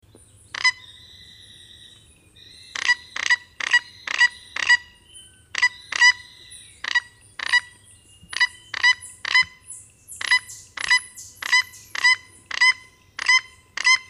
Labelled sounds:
Plate-billed Mountain Toucan (Andigena laminirostris)
- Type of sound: call
- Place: Bellavista, Pichincha, Ecuador
- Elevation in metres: 2200
- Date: 2010-07-27 10:00